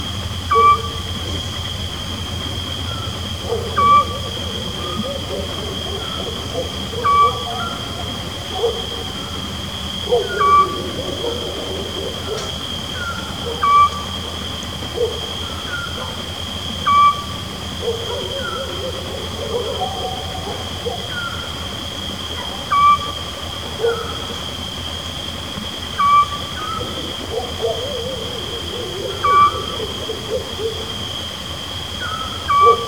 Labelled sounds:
Eurasian Scops Owl (Otus scops)
- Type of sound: call
- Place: Kumköy Köyü, Eceabat, Çanakkale, Turkey
- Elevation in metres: 97
- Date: 2018-07-21 02:42